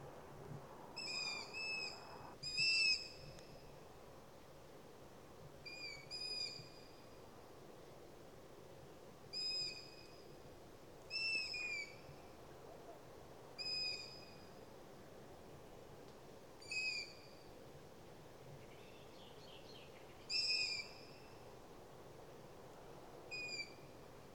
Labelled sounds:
Long-eared Owl (Asio otus)
- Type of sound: begging call
- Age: juvenile
- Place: Ireland, Cork, County Cork
- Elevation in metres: 40
- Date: 2020-06-29 22:30
- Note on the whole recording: calls of 3 recently fledged young in scrubby valley near city. olympus ls100, dodotronic parabola notch filter